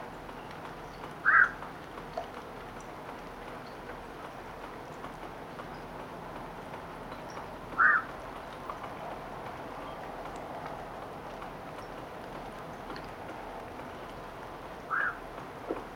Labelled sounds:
Black-crowned Night Heron (Nycticorax nycticorax)
- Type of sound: NFC, Nocturnal Flight Call, flight call
- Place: Rochefort, Charente-Maritime, Nouvelle-Aquitaine, France
- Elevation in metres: 0
- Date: 2019-05-08 05:30
- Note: Nocturnal Migration, Night Flight Call